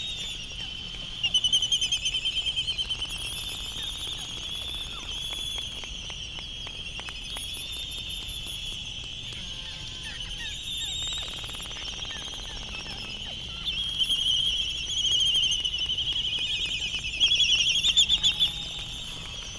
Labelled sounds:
Laysan Albatross (Phoebastria immutabilis)